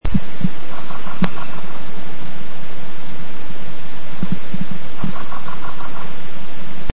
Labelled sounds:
Black-tailed Trogon (Trogon melanurus)
- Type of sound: call
- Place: Explorer's Inn, Tambopata, Peru